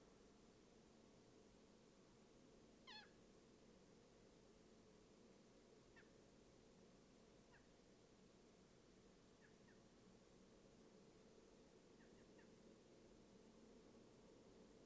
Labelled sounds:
Western Jackdaw (Coloeus monedula)
- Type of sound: nocturnal flight call
- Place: Great Britain (near Stirling), Stirling, Scotland, United Kingdom
- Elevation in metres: 10
- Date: 2020-09-22 03:30
- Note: Over suburban garden. Flight call. Possibilities so far considered for this call include unusual jackdaw call, and coot